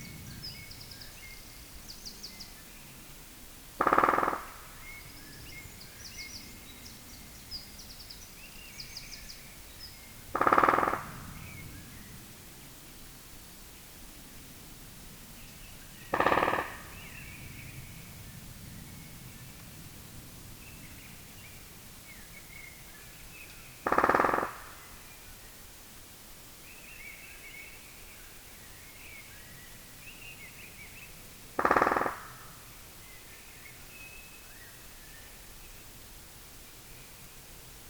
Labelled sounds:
Great Spotted Woodpecker (Dendrocopos major)
- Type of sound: drumming